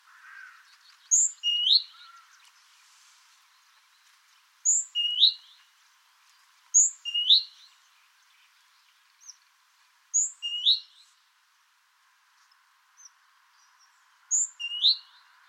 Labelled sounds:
Great Tit (Parus major)
- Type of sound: alarm call
- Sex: male
- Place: Balsfjord kommune, Troms, Norway
- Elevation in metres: 70
- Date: 2016-04-02 06:30